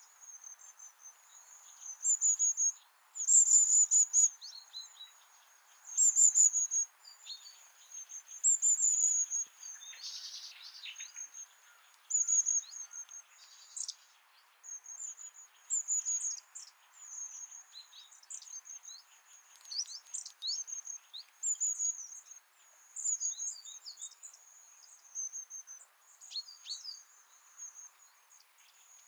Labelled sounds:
Long-tailed Tit (Aegithalos caudatus)
- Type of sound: call